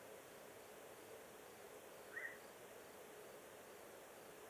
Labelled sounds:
Black-crowned Night Heron (Nycticorax nycticorax)
- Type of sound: nocturnal flight call
- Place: Panazol, Haute-Vienne, Nouvelle-Aquitaine, France
- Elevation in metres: 300
- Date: 2020-04-05 23:40